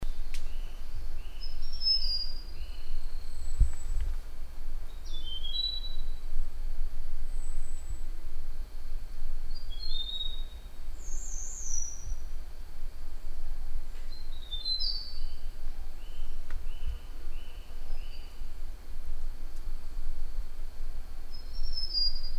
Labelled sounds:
Mountain Tailorbird (Phyllergates cucullatus)
- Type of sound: song
- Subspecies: stentor
- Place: Sulawesi, Lore Lindu, Danau Tambing, Indonesia
- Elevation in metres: 1850
- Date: 2011-08-10 10:00